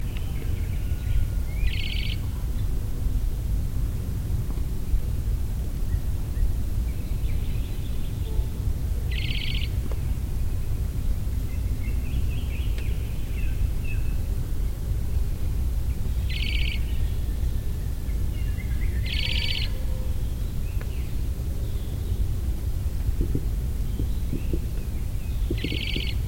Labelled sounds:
Red-billed Starling (Spodiopsar sericeus)
- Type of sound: song
- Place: Hunan province Yueyang Dong Ting Lake, China
- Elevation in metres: 30
- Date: 2010-06-11